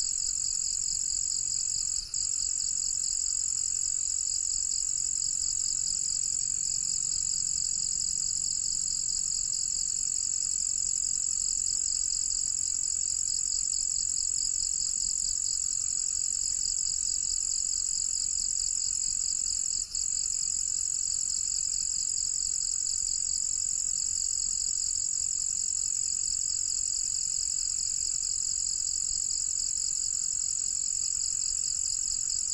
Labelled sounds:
Banggai Scops Owl (Otus mendeni)
- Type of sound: call